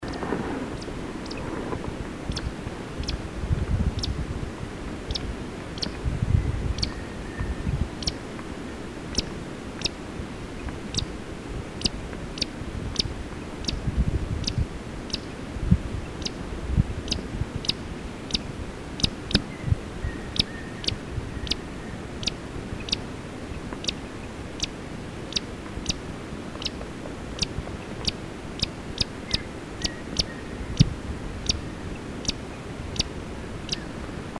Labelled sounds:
Chestnut-winged Cinclodes (Cinclodes albidiventris)
- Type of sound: call, flight call
- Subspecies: paramo
- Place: Carchi: Quebrada de Potrerillos, pass on Maldonado road, Ecuador
- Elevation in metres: 3980
- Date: 1990-11-18